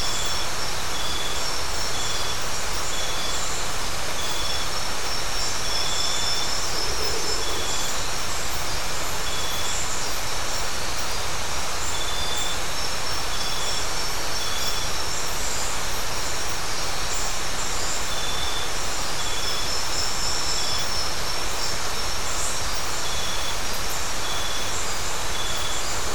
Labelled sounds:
Band-bellied Owl (Pulsatrix melanota)
- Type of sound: song